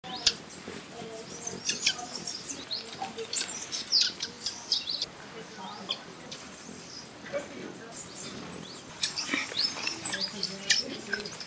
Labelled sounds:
Long-tailed Woodnymph (Thalurania watertonii)
- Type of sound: flight call
- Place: RPPN Pedra D'Anta, Lagoa dos Gatos-PE, Pernambuco, Brazil
- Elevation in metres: 600
- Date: 2018-08-04 13:26